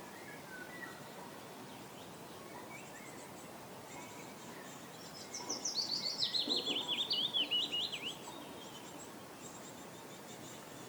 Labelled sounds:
Willow Warbler (Phylloscopus trochilus)
- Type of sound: song